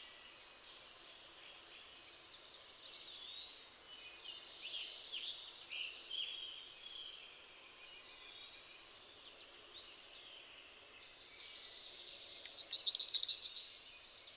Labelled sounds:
Black-throated Blue Warbler (Setophaga caerulescens)
- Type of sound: song